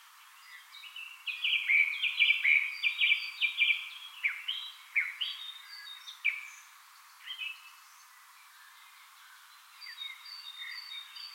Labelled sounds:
Song Thrush (Turdus philomelos)
- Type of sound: song